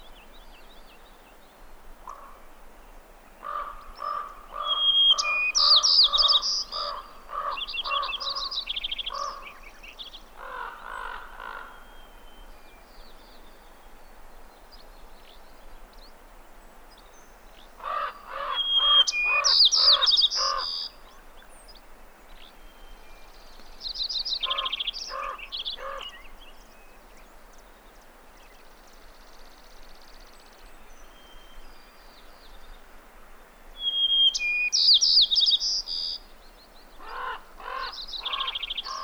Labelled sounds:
White-crowned Sparrow (Zonotrichia leucophrys)
- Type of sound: song